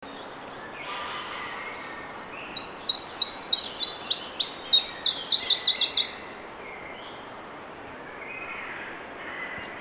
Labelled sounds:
Iberian Chiffchaff (Phylloscopus ibericus)
- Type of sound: song
- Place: Amsterdam, Amsterdam, Noord-Holland, Netherlands
- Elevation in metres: 0
- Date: 2013-05-18 14:15
- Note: Eastern side of Sloterplas